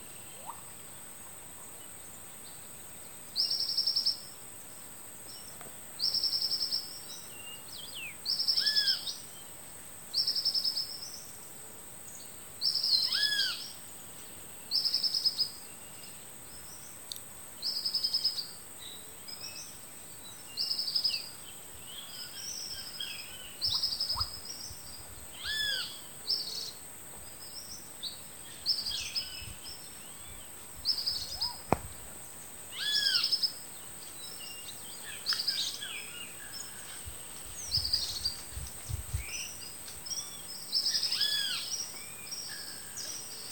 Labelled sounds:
Dusky-backed Jacamar (Brachygalba salmoni)
- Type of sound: song
- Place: Chigorodó, Antioquia, Colombia
- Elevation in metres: 70
- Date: 2019-02-01 17:00